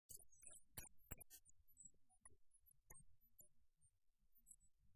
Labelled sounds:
Yellow-crowned Bishop (Euplectes afer)
- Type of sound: call
- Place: Dom loop rd, Hwange, Zimbabwe
- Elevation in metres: 1020
- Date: 2012-02-08 14:00